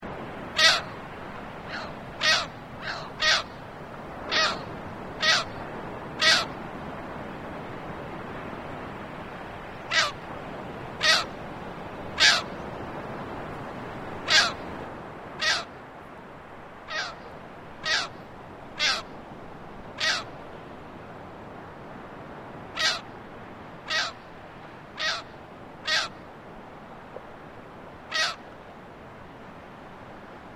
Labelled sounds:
Audouin's Gull (Ichthyaetus audouinii)
- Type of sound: call
- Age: adult
- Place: Baix Llobregat (near El Prat de Llobregat), Barcelona, Catalunya, Spain
- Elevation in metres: 0
- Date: 2021-02-15 10:00
- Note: Perched. Recorded with ME66